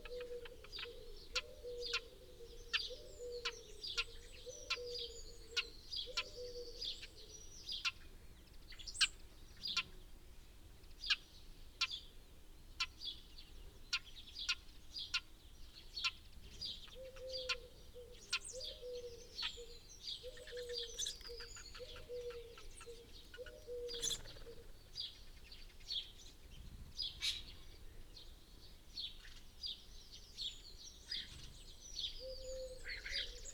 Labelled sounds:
Eurasian Tree Sparrow (Passer montanus)
- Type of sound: call